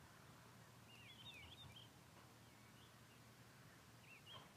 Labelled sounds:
Cape Robin-Chat (Cossypha caffra)
- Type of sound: song
- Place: Stellenbosch, Cape Winelands, Western Cape, South Africa
- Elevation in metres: 130
- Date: 2016-01-11 09:00